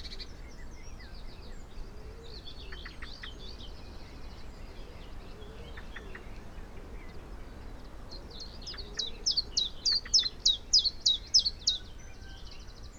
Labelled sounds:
Common Chiffchaff (Phylloscopus collybita)